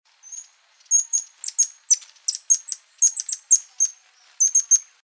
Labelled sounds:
Blue-throated Mountaingem (Lampornis clemenciae)
- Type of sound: call
- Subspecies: bessophilus
- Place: Portal, Arizona, United States
- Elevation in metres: 1400
- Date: 2012-08-27 18:13
- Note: two birds interacting in flight at a feeder